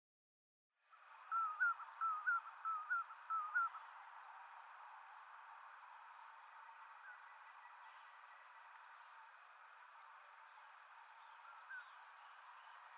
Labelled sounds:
Common Poorwill (Phalaenoptilus nuttallii)
- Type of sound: call, song
- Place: Mission Trails Regional Park, Tierrasanta area, San Diego, California, United States
- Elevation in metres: 200
- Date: 2011-06-11 21:32
- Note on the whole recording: called from ground at close range. I didn't record the first couple of notes in first phrase